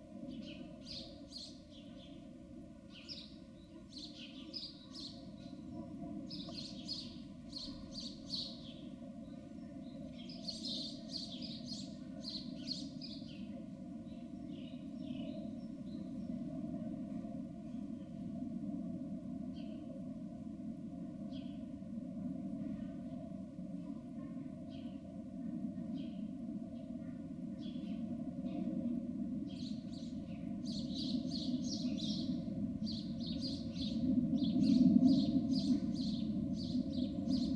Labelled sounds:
House Sparrow (Passer domesticus)